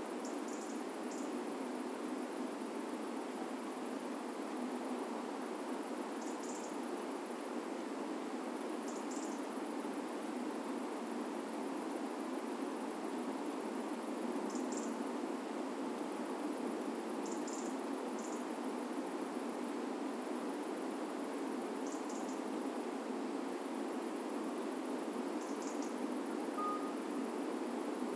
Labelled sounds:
European Robin (Erithacus rubecula)
- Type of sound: call